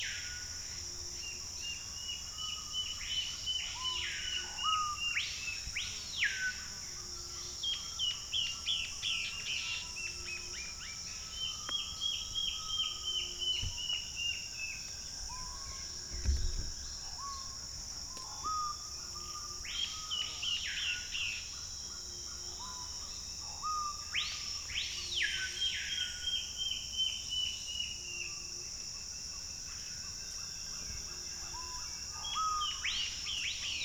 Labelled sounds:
Black-faced Antbird (Myrmoborus myotherinus)
- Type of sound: ? song
- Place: Peru
- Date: 2007-10-05